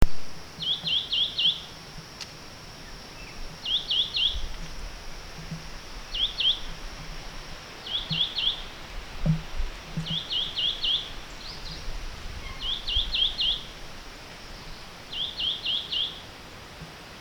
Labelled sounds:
Green Shrike-babbler (Pteruthius xanthochlorus)
- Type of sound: song
- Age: adult
- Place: Kanpetlet (near Hkangnam), Mindat, Chin State, Myanmar
- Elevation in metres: 1100
- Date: 2017-02-12 10:00